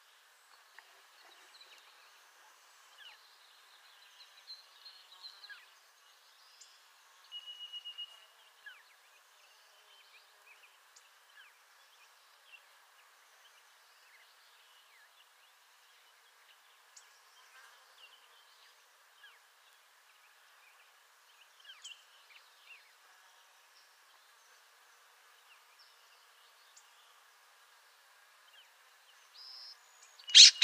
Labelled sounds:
California Scrub Jay (Aphelocoma californica)
- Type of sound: call